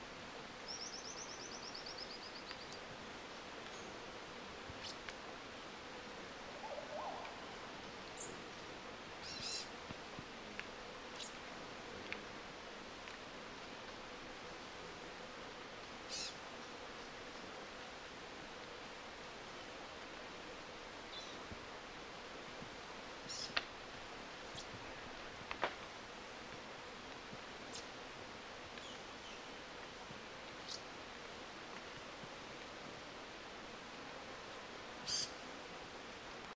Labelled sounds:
Red-legged Honeycreeper (Cyanerpes cyaneus)
- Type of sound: call
- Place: Rio Bravo Research Area, Orange Walk Dist., Belize
- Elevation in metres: 100
- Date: 1994-02-19
- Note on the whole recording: Natural calls of several birds